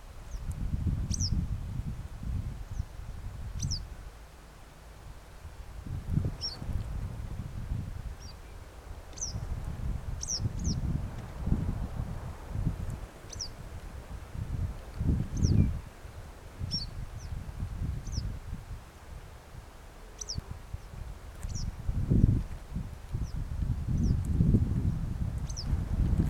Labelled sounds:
Eastern Yellow Wagtail (Motacilla tschutschensis)